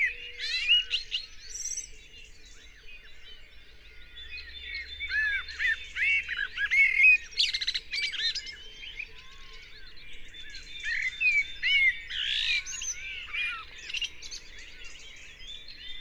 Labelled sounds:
Common Blackbird (Turdus merula)
- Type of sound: song